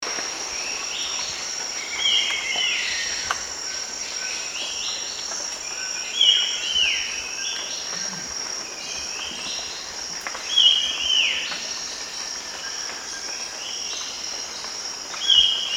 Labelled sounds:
Ringed Antpipit (Corythopis torquatus)
- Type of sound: song
- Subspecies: torquatus
- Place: Rio Chandless - Parque Estadual Chandless, Manoel Urbano - Acre, Brazil
- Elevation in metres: 180
- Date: 2019-05-07 06:30